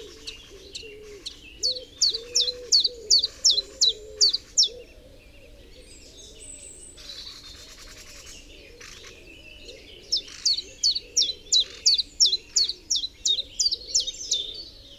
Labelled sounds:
Common Chiffchaff (Phylloscopus collybita)
- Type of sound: song